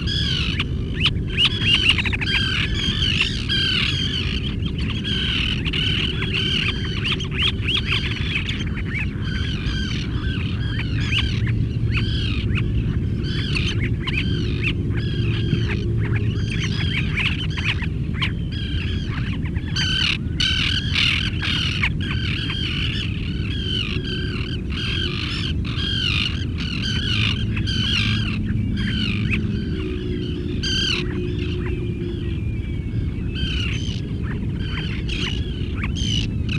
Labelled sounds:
Semipalmated Plover (Charadrius semipalmatus)
- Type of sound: call